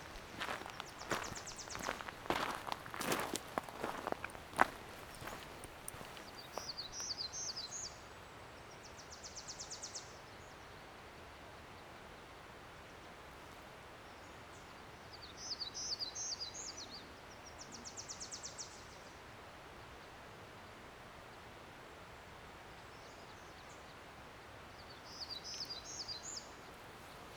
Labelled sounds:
Hermit Warbler (Setophaga occidentalis)
- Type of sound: song